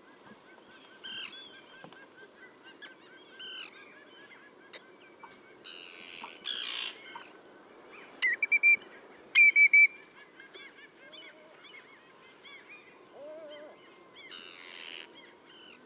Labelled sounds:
Common Tern (Sterna hirundo)